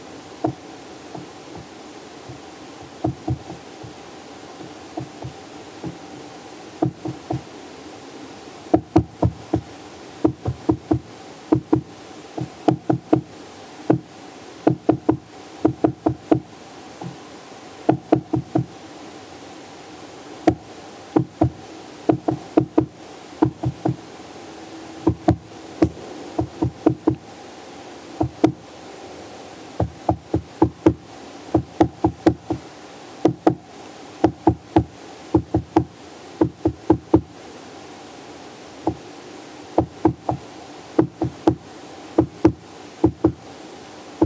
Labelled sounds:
Black Woodpecker (Dryocopus martius)
- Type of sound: drumming